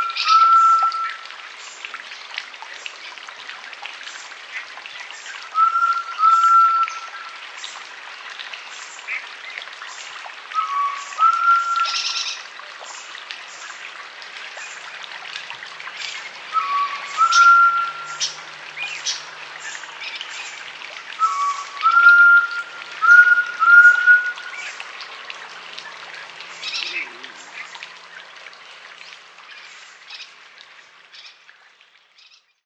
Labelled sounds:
Rufous-throated Partridge (Arborophila rufogularis)
- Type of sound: subsong